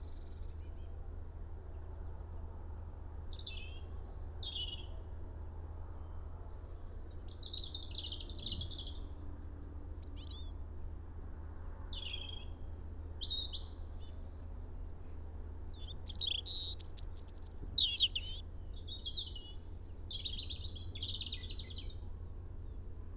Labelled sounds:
European Robin (Erithacus rubecula)
- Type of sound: song